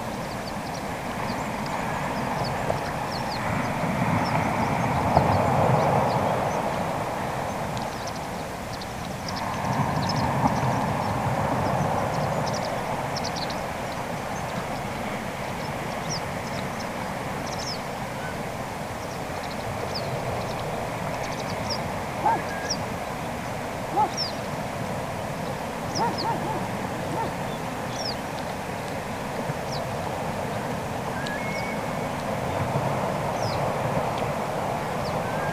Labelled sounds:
Western Yellow Wagtail (Motacilla flava)
- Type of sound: flight call